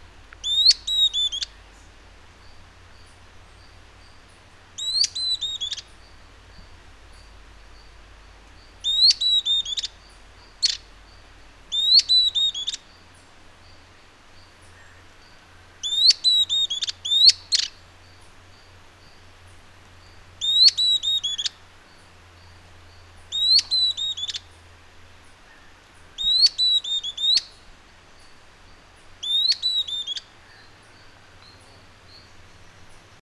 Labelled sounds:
Brown-capped Tyrannulet (Ornithion brunneicapillus)